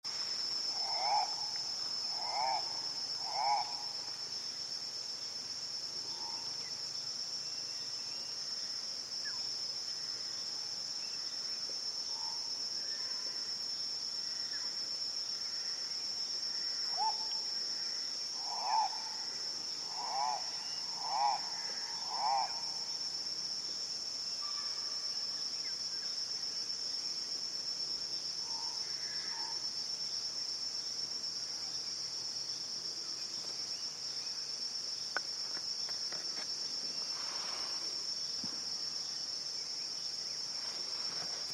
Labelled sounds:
Schalow's Turaco (Tauraco schalowi)
- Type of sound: song
- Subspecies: schalowi
- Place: Dzalamyama - s of lodge nr dambo, Central Region, Malawi
- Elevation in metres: 1200
- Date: 2019-11-11 07:30